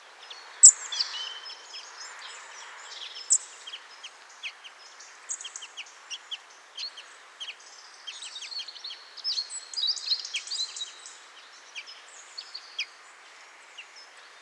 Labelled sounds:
Common Chaffinch (Fringilla coelebs)
- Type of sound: call, flight call, slightly odd calls
- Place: Lège-Cap-Ferret, Gironde, Nouvelle-Aquitaine, France
- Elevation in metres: 10
- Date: 2019-10-23 09:00